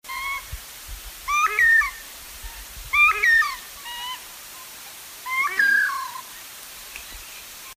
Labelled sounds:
Hooded Grebe (Podiceps gallardoi)
- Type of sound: song
- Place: Laguna LA4, Meseta Buenos Aires, Santa Cruz, Argentina
- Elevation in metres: 1400
- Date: 2017-01-30 08:00
- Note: Typical song from a bird about 60ft from me. Amplified and high pass filter with Audacity